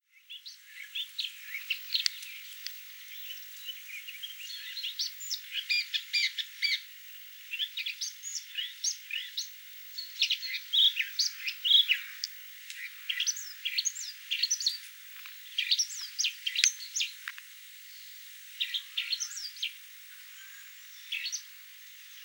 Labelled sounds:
Eurasian Blackcap (Sylvia atricapilla)
- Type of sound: song
- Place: Tarifa, Spain
- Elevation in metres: 30
- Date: 2015-03-28 13:00
- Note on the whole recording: Untypical song performed by migrating bird?